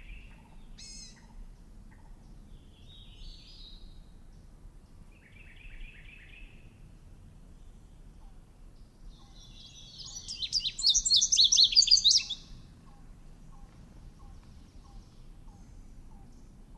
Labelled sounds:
Indigo Bunting (Passerina cyanea)
- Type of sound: song